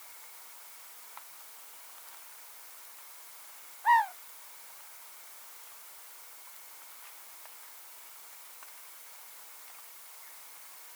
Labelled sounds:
Long-whiskered Owlet (Xenoglaux loweryi)
- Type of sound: song